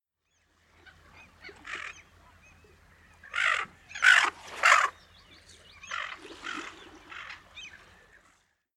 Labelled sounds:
Tufted Duck (Aythya fuligula)
- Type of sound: flight call
- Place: Lövöbådan, Västerbottens län, Sweden
- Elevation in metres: 0
- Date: 2020-08-05 05:00